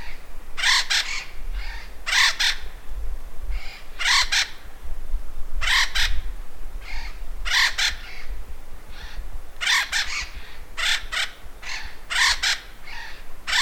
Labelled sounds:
Acorn Woodpecker (Melanerpes formicivorus)
- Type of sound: call